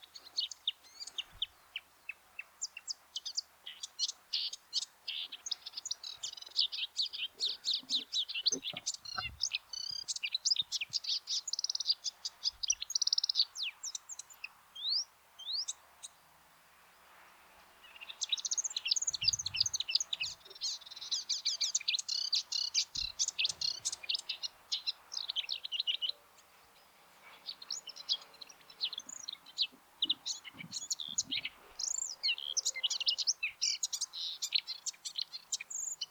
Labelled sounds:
Marsh Warbler (Acrocephalus palustris)
- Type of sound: song